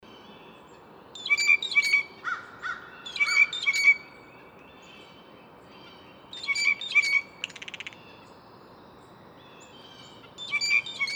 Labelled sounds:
Blue Jay (Cyanocitta cristata)
- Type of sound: call
- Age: adult
- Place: Brookline, Hillsborough County, New Hampshire, United States
- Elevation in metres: 70
- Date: 2021-04-09 10:30